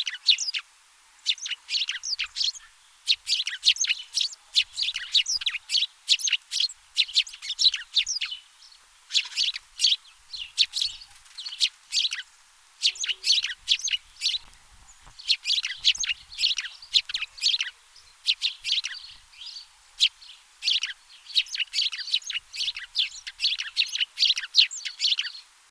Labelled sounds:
House Sparrow (Passer domesticus)
- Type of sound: song